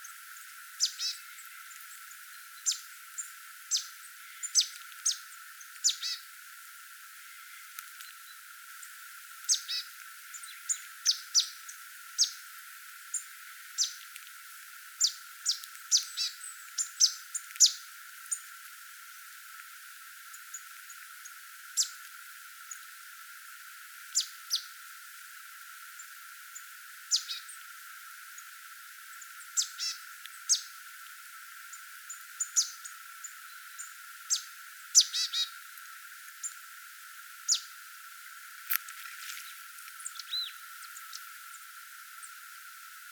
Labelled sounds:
Marsh Tit (Poecile palustris)
- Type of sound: call